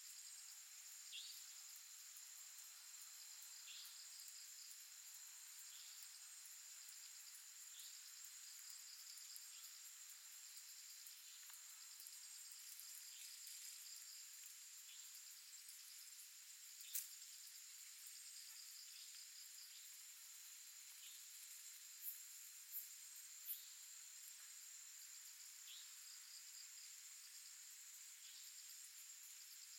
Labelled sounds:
Savanna Nightjar (Caprimulgus affinis)
- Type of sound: flight call, song
- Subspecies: timorensis
- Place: Pantar Island, near Baranusa, Indonesia
- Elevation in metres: 20
- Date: 2013-11-09 18:07
- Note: Two birds flying around above woodland and mangrove (just after dusk) New island record in addition to Trainor et al. (2012) XC176580 is a recording from the same individual(s) Highpass filter (with 'cutoff frequency' at 1600 Hz and 'rolloff' at 24 dB) to remove the drone of a motorbike at the 'background'